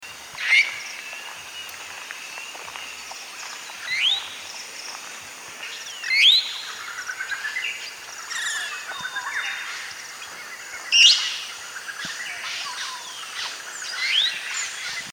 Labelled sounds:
Red-fronted Parrot (Poicephalus gulielmi)
- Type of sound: call
- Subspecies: fantiensis
- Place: Nsuta Forest, Ghana
- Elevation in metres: 60
- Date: 2016-04-13